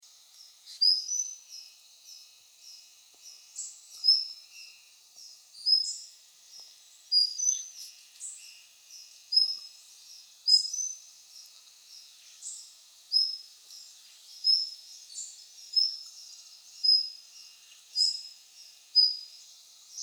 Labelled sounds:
Large-billed Leaf Warbler (Phylloscopus magnirostris)
- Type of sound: song
- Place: Netravali Verli road south goa, India
- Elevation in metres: 200
- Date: 2017-10-29 09:30